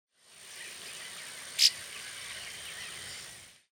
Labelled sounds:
Northern Rough-winged Swallow (Stelgidopteryx serripennis)
- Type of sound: flight call
- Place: Viera Wetlands, Florida, United States
- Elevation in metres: 10
- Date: 2014-04-20 12:14
- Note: I saw at least one Northern Rough-winged Swallow flying with the Barn Swallows over the marsh, I didn't see it make this call